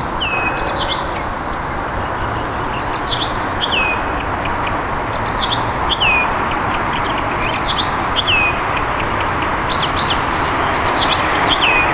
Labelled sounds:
Blyth's Reed Warbler (Acrocephalus dumetorum)
- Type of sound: song